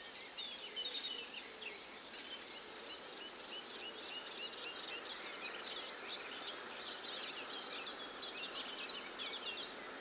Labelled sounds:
Savi's Warbler (Locustella luscinioides)